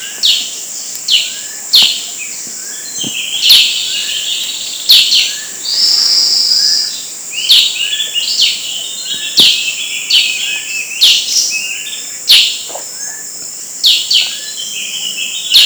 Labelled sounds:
Rufous-collared Kingfisher (Actenoides concretus)
- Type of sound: song
- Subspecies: peristephes
- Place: Ton Teng Waterfall Trail, Sri Phang Nga National Park, Thailand
- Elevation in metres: 70
- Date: 2024-03-06 07:00